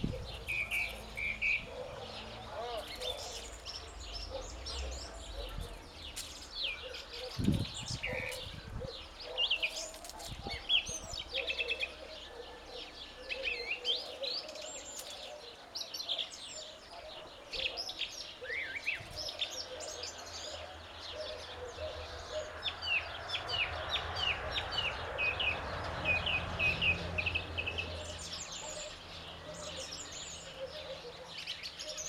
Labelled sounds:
Song Thrush (Turdus philomelos)
- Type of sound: song